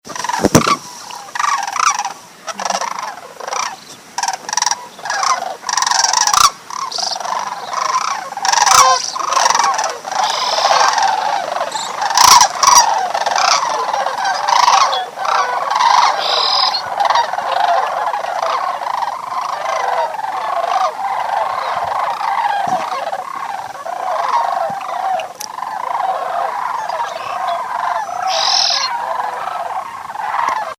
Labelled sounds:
Sandhill Crane (Antigone canadensis)
- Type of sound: call
- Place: Monte Vista NWR, Rio Grande Co., Colorado, United States
- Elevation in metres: 2300
- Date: 2014-03-04 16:30
- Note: Part of a massive flock of thousands on the ground. Amplified with Audacity